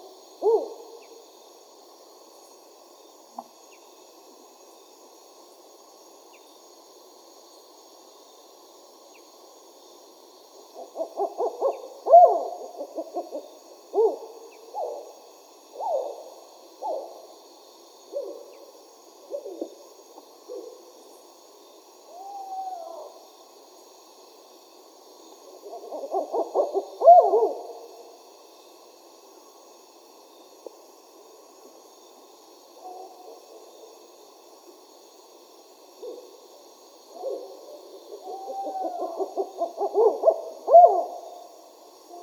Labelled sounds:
Black-and-white Owl (Strix nigrolineata)
- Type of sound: song